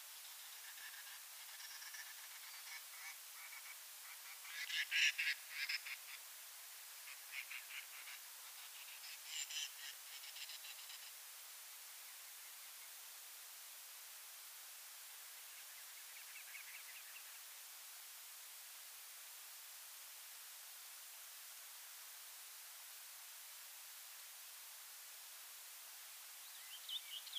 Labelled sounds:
Grey Thrasher (Toxostoma cinereum)
- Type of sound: song